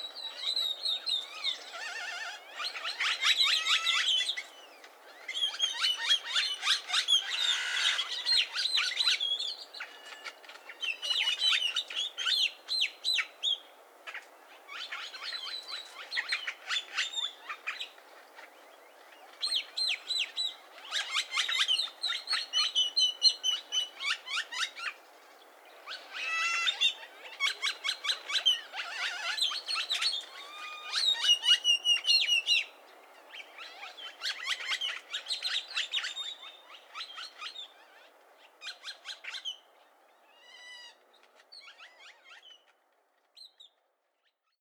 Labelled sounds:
Great-tailed Grackle (Quiscalus mexicanus)